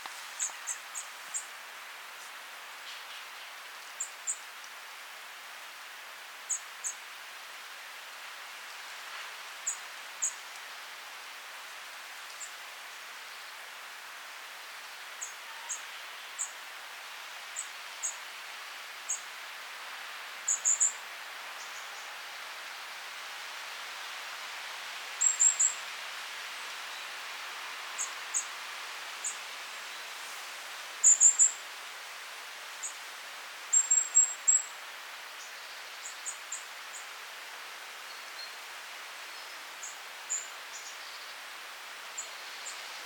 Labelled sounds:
Common Firecrest (Regulus ignicapilla)
- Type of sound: call
- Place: Gedser, Kroghage, Denmark
- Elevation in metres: 10
- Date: 2017-10-29 16:29